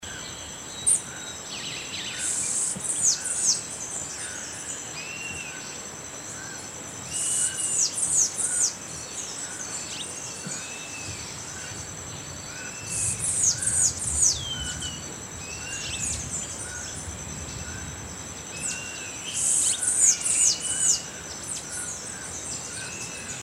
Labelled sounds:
Bananaquit (Coereba flaveola)
- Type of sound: song
- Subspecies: intermedia
- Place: Esmeraldas: Canandé, Ecuador
- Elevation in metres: 350
- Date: 2007-03-24 08:15